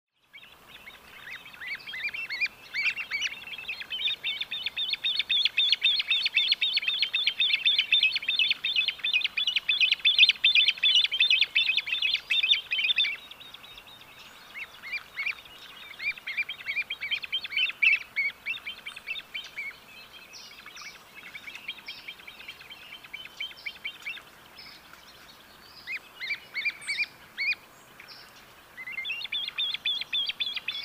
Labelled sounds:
Western Grebe (Aechmophorus occidentalis)
- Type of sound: begging call
- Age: juvenile
- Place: Otay Lakes, San Diego Co., California, United States
- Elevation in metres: 140
- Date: 2019-08-17 07:27
- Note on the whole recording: calls from 3/4 full-size juveniles